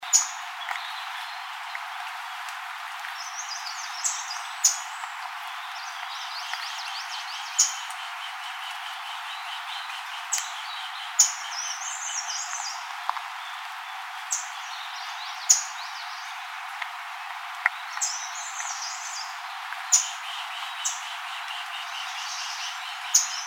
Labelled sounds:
Pygmy Cupwing (Pnoepyga pusilla)
- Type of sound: call
- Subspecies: pusilla
- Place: Shaoguan Shi, Guangdong Sheng, China
- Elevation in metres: 1300
- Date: 2016-05-14 10:00